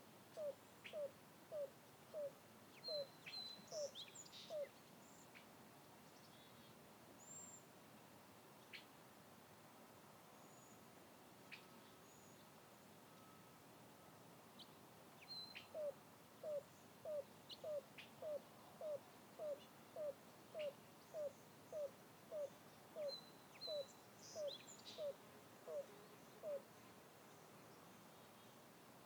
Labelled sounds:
Yellow-billed Cuckoo (Coccyzus americanus)
- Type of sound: call